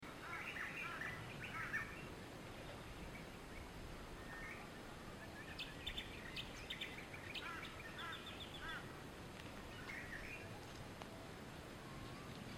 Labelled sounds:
Mangrove Honeyeater (Gavicalis fasciogularis)
- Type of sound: call
- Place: Tweed Heads South, New South Wales, Australia
- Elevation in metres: 0
- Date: 2015-01-01 07:00
- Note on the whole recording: Several birds calling from Daveys Island. This is a mangrove island across a channel from the Philp Parade mangrove boardwalk. I could see one of the birds from the boardwalk. It was calling from the top of a dead tree on Daveys Island